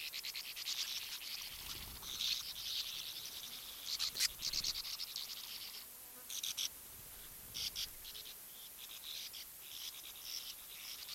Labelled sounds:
Sand Martin (Riparia riparia)